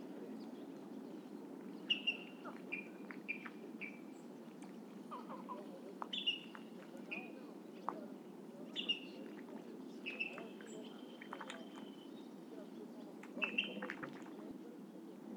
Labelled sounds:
Virginia Rail (Rallus limicola)
- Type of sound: song